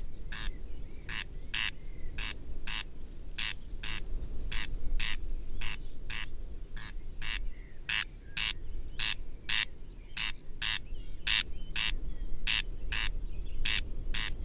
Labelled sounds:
Corn Crake (Crex crex)
- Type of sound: song